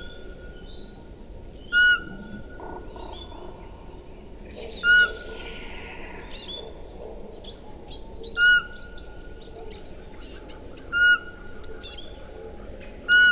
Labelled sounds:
Eurasian Pygmy Owl (Glaucidium passerinum)
- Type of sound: song